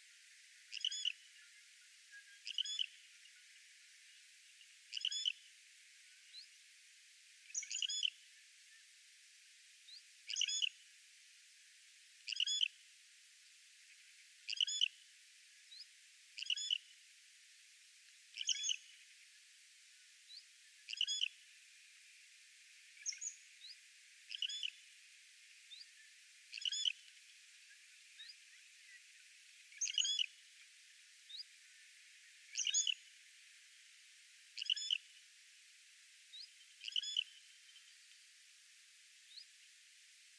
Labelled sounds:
Iberian Grey Shrike (Lanius meridionalis)